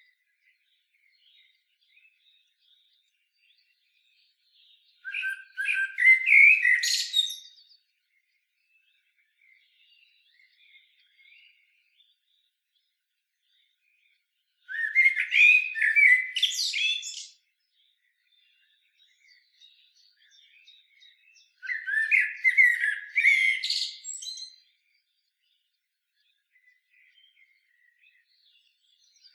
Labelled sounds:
Common Blackbird (Turdus merula)
- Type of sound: song